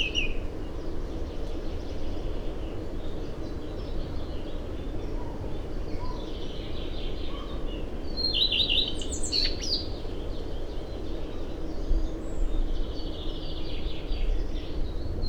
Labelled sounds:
Common Redstart (Phoenicurus phoenicurus)
- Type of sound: song